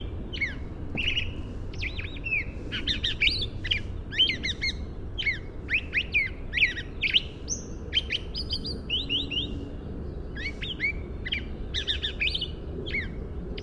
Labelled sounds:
Curve-billed Thrasher (Toxostoma curvirostre)
- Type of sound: call, song
- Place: Mx, Distrito Federal, Lomas de Bezares, Calle Colina, Mexico
- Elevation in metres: 2400
- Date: 2016-03-03 06:30